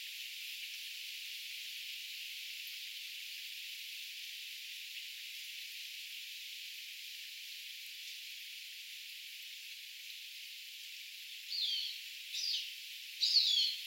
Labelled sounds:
Cooper's Hawk (Accipiter cooperii)
- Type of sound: call